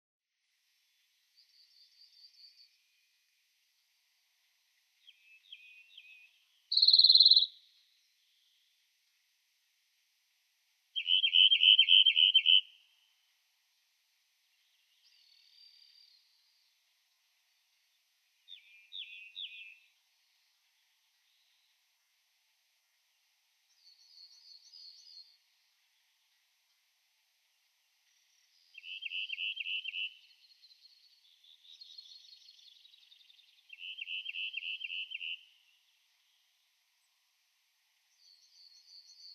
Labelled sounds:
Rock Wren (Salpinctes obsoletus)
- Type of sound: song
- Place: Little Firehole Road, Flaming Gorge NRA, Wyoming, United States
- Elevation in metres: 2100
- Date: 2013-05-17 11:28